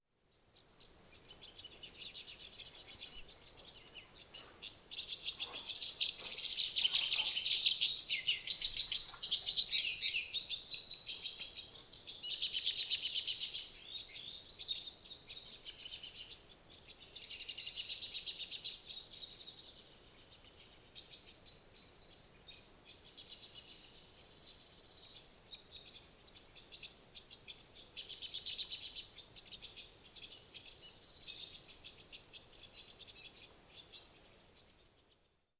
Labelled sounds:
Two-barred Crossbill (Loxia leucoptera)
- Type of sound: flight call, song
- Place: Överrödå, Umeå, Västerbottens län, Sweden
- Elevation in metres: 280
- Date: 2020-02-27 08:00